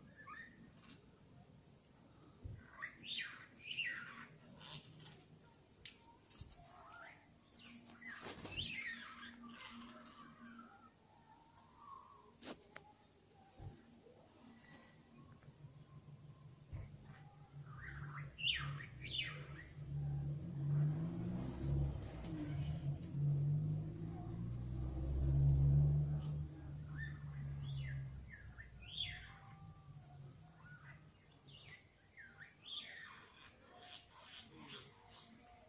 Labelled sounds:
Satin Bowerbird (Ptilonorhynchus violaceus)
- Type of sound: song